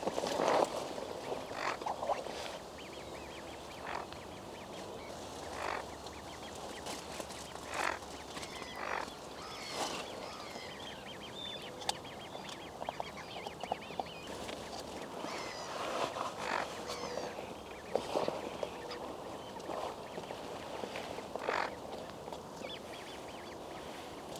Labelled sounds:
Eurasian Wigeon (Mareca penelope)
- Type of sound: call